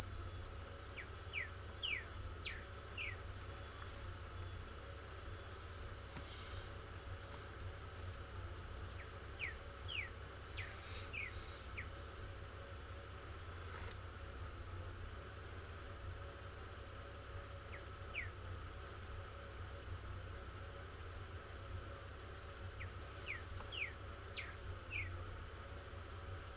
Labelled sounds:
Streaked Saltator (Saltator striatipectus)
- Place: Lobo Guerrero, Dagua, Valle del Cauca, Colombia
- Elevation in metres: 850
- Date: 2023-01-01 09:00